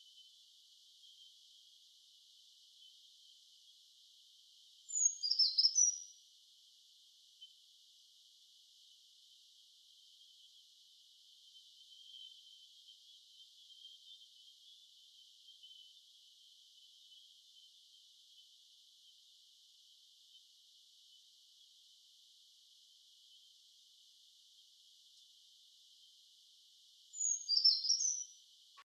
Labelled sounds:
Brown Creeper (Certhia americana)
- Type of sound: song